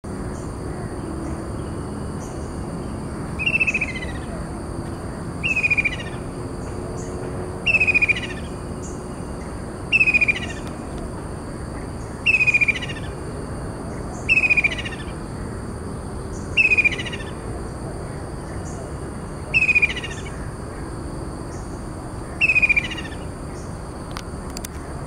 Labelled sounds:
White-throated Kingfisher (Halcyon smyrnensis)
- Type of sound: song
- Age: adult
- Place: Puchong Town Park, Selangor, Malaysia
- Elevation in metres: 20
- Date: 2020-12-24 11:00